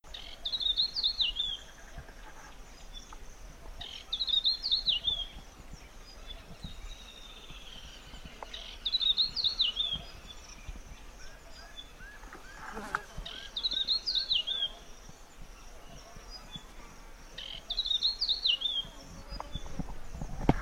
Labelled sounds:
Northern Crombec (Sylvietta brachyura)
- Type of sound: song
- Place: Mole National Park, Ghana
- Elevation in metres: 460
- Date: 2013-09-21 13:20